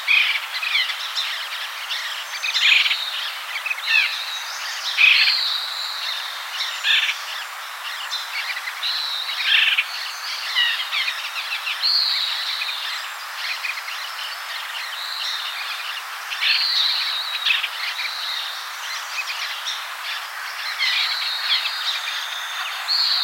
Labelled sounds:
White-breasted Nuthatch (Sitta carolinensis)